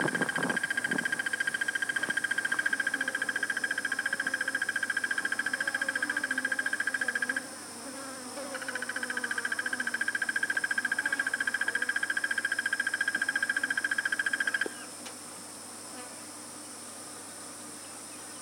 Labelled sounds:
Crested Barbet (Trachyphonus vaillantii)
- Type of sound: song